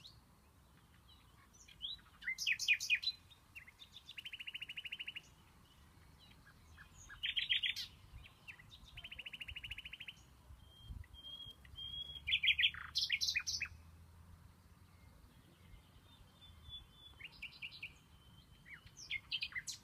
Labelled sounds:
Common Nightingale (Luscinia megarhynchos)
- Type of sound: song